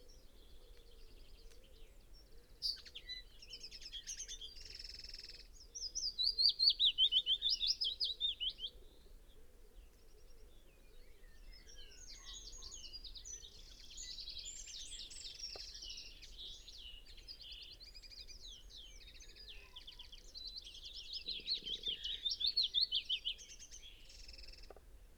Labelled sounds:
Willow Warbler (Phylloscopus trochilus)
- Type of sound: song